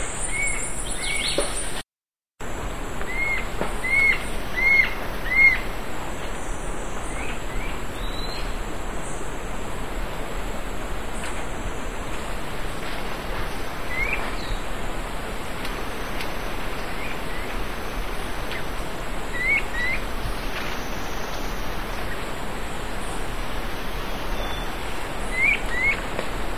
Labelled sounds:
Sclater's Antwren (Myrmotherula sclateri)